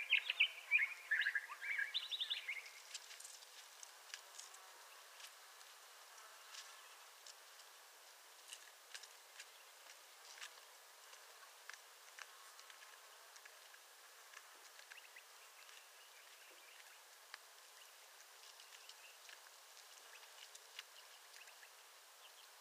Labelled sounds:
Curve-billed Thrasher (Toxostoma curvirostre)